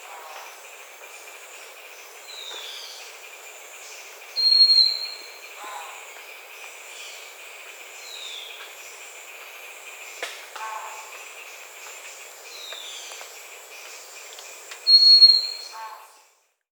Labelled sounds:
Berlepsch's Tinamou (Crypturellus berlepschi)
- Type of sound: song